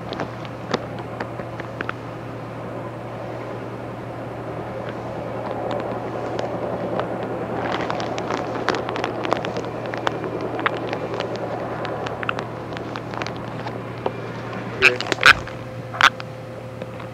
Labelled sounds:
Dendropsophus marmoratus